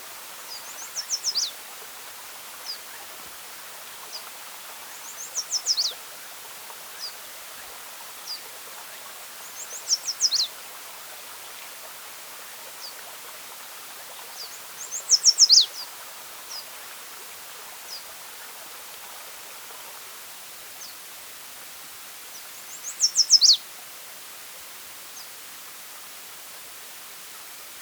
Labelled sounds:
American Yellow Warbler (Setophaga aestiva)
- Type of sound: song
- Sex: male
- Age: adult
- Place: China Ranch Date Farm, Inyo County, California, United States
- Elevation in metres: 380
- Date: 2022-04-05 10:30